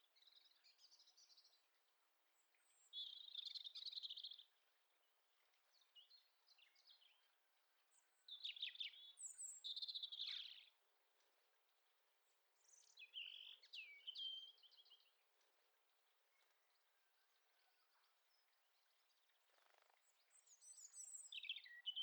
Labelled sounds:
European Robin (Erithacus rubecula)
- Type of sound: song